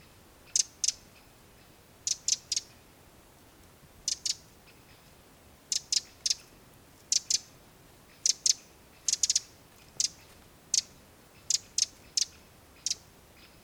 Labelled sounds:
Eurasian Wren (Troglodytes troglodytes)
- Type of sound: alarm call